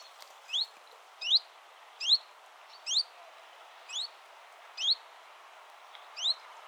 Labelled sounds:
Common Chiffchaff (Phylloscopus collybita)
- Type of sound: call
- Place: Holmögadd, Västerbottens län, Sweden
- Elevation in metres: 0
- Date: 2018-09-09 09:00